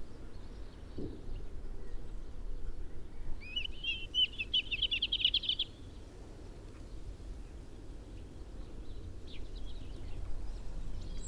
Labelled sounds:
European Robin (Erithacus rubecula)